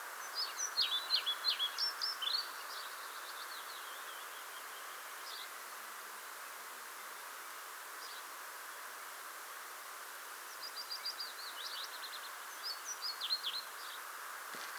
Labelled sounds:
Bluethroat (Luscinia svecica)
- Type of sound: song